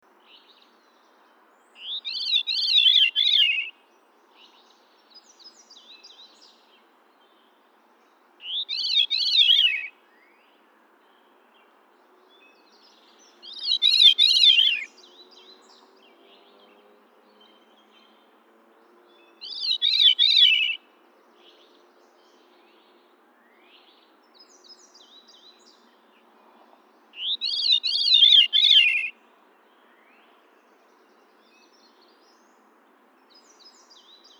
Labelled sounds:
Veery (Catharus fuscescens)
- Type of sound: call, flight call, song
- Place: Elsen's Hill, DuPage County, Illinois, United States
- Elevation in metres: 240
- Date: 2019-05-25 06:03
- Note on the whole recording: Perched approximately thirty feet above ground on an exposed perch. Calls at end given in flight